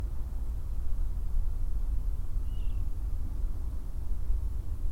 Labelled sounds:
Water Rail (Rallus aquaticus)
- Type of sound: call, flight call, nocturnal flight call
- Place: Filey, North Yorkshire, England, United Kingdom
- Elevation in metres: 40
- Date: 2021-04-11 00:04